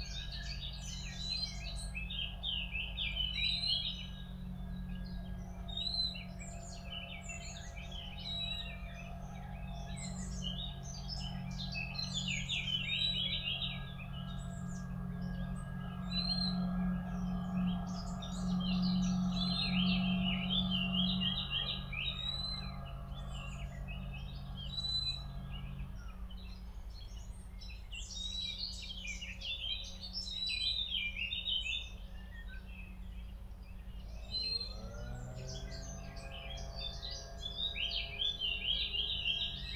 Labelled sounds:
Water Rail (Rallus aquaticus)
- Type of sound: begging call
- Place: Pergine Valsugana (near Vigalzano), Provincia di Trento, Trentino-Alto Adige, Italy
- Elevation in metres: 550
- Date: 2018-06-21 08:40